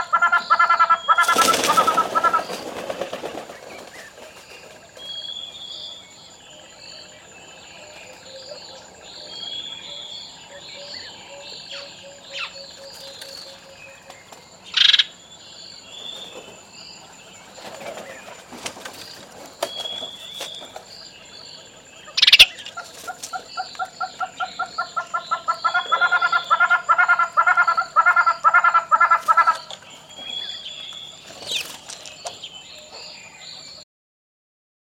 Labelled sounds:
Southern Red-billed Hornbill (Tockus rufirostris)
- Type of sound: call